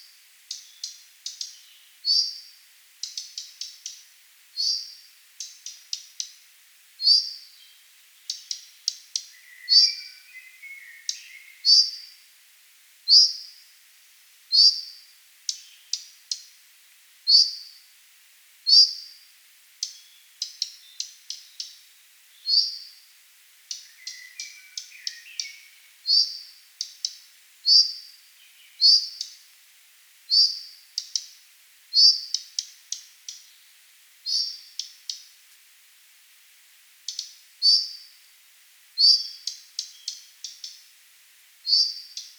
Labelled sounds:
Semicollared Flycatcher (Ficedula semitorquata)